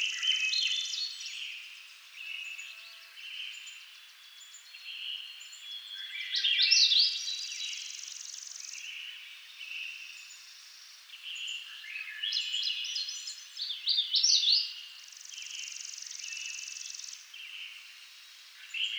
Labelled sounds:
Magnolia Warbler (Setophaga magnolia)
- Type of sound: song